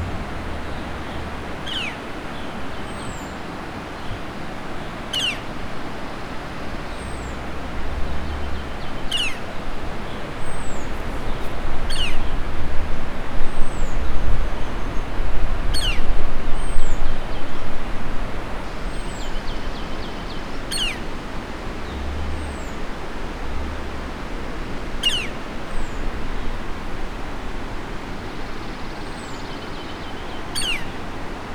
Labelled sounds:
Northern Flicker (Colaptes auratus)
- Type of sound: song